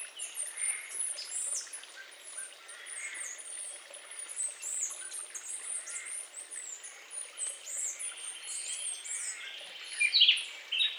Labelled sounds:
Grey-breasted Wood Wren (Henicorhina leucophrys)
- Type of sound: song